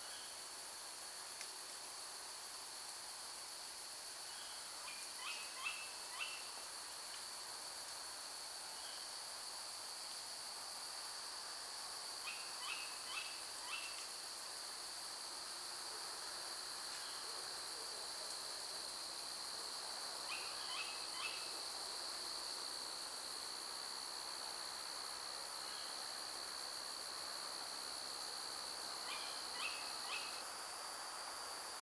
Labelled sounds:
Tawny Owl (Strix aluco)
- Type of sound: call